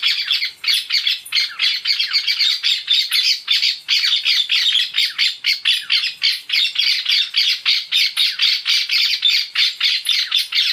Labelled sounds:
Rufous Hornero (Furnarius rufus)
- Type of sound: alarm call